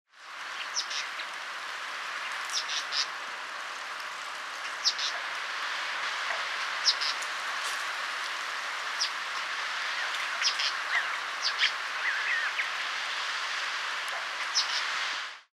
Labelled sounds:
Carp's Tit (Melaniparus carpi)
- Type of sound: call
- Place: Roy's Rest Camp, Namibia
- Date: 2016-11-21 17:00